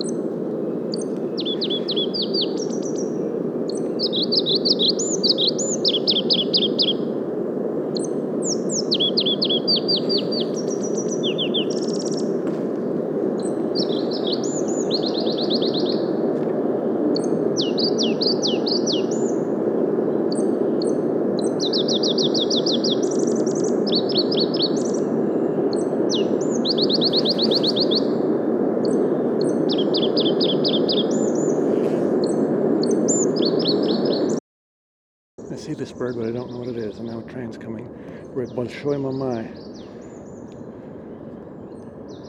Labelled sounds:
Pallas's Leaf Warbler (Phylloscopus proregulus)
- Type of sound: song